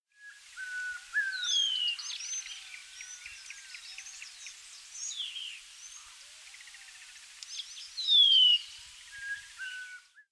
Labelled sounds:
Plumbeous-backed Thrush (Turdus reevei)
- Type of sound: call
- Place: Abra Porculla, Piura, Peru
- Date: 2007-12-26 07:50
- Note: ID certainty 80%. (Archiv. tape 522 side A track 29 seq. A)